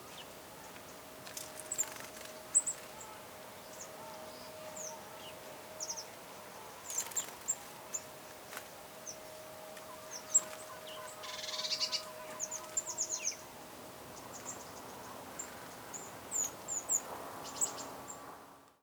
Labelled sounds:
Eurasian Blue Tit (Cyanistes caeruleus)
- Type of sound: call